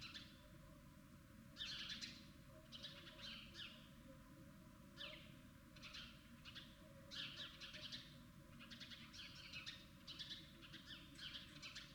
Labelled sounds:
House Sparrow (Passer domesticus)